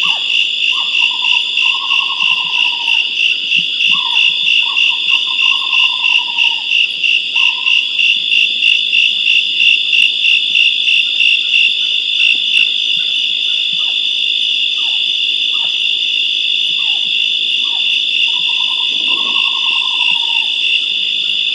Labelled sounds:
Western Screech Owl (Megascops kennicottii)
- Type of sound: call